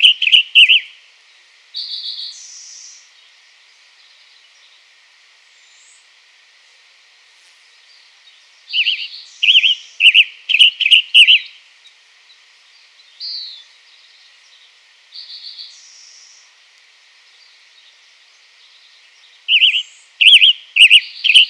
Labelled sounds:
Flame-colored Tanager (Piranga bidentata)
- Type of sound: song